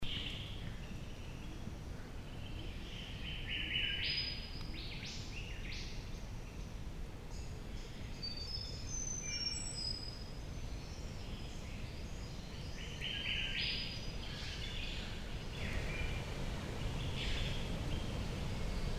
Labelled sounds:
Grey Fantail (Rhipidura albiscapa)
- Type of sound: song
- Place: Wongabel, Tablelands Regional, Queensland, Australia
- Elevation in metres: 800
- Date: 2010-10-06 10:00